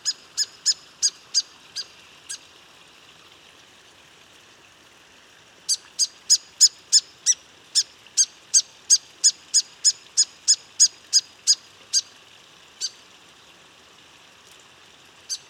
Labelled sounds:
Grey Fantail (Rhipidura albiscapa)
- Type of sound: call